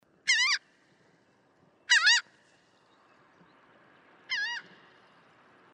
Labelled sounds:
Laughing Gull (Leucophaeus atricilla)
- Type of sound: call
- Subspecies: megalopterus
- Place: Guásimas, Guaymas, Sonora, Mexico
- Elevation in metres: 5
- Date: 2018-05-08 10:58
- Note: one bird calling in flight